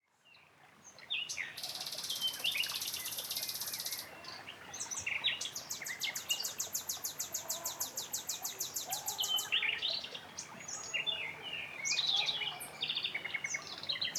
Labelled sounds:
Common Nightingale (Luscinia megarhynchos)
- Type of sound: song
- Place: Entroncamento da Ribeira da Assêca e Pego do Inferno, Tavira, Faro, Portugal
- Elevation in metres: 10
- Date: 2021-04-16 11:02